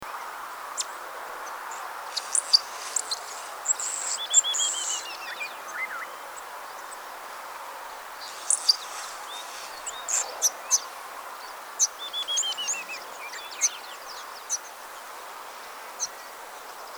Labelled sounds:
Yellow-mantled Widowbird (Euplectes macroura)
- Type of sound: song
- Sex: male
- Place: Malawi, Lilongwe airport dambo, Central Region
- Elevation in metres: 1220
- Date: 2015-12-04 08:01